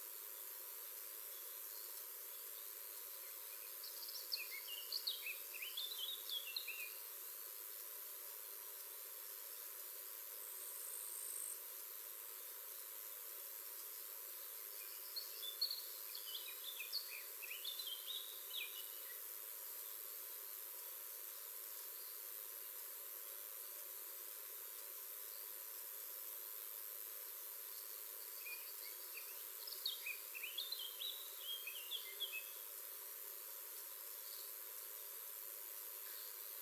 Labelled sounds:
Eurasian Blackcap (Sylvia atricapilla)
- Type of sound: song